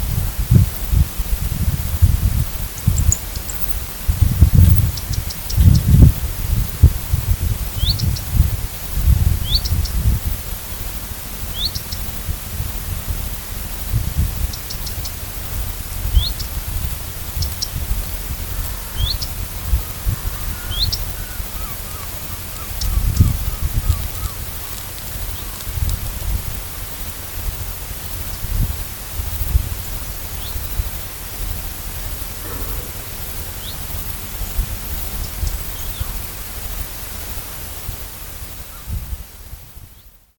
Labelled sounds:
Common Redstart (Phoenicurus phoenicurus)